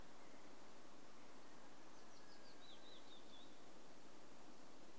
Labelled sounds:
Willow Warbler (Phylloscopus trochilus)
- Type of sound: subsong
- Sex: male
- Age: adult
- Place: Ambazac, Haute-Vienne, Nouvelle-Aquitaine, France
- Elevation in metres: 400
- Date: 2020-05-20 05:30
- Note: the last migratories